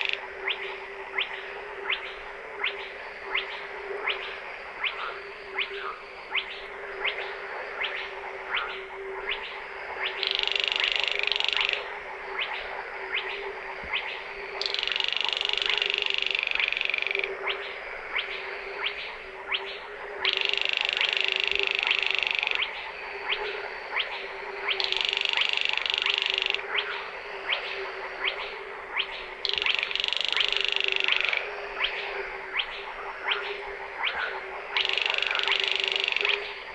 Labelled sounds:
Baillon's Crake (Zapornia pusilla)
- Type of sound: song